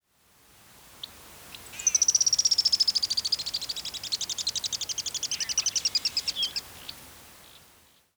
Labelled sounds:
Dusky-tailed Canastero (Pseudasthenes humicola)
- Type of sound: call
- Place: Mahuida - Sendero Guayacan, Chile
- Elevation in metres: 1000
- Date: 2024-04-08 09:30